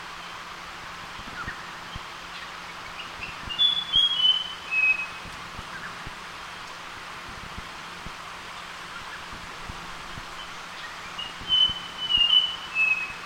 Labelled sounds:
Northern Fantail (Rhipidura rufiventris)